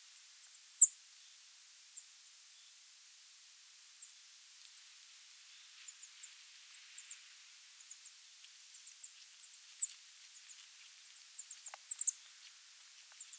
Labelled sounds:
Rock Bunting (Emberiza cia)